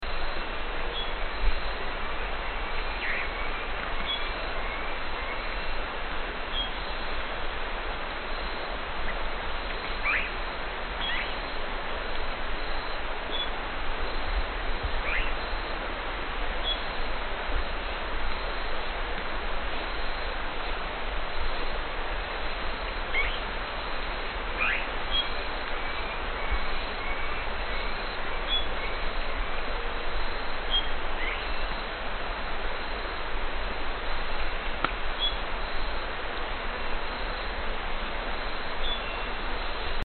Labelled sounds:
Fiery-capped Manakin (Machaeropterus pyrocephalus)
- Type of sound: song
- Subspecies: pyrocephalus
- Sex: male
- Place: Taquaruçu, Palmas, Tocantins, Brazil
- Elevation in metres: 480
- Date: 2013-09-28 09:13
- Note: Recorded in a slope forest near stream